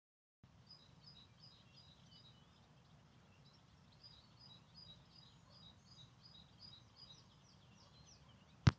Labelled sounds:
Great Tit (Parus major)
- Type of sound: song
- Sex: male
- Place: loc. Farneto, Castel Focognano, Provincia di Arezzo, Toscana, Italy
- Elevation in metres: 420
- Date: 2021-03-02 15:00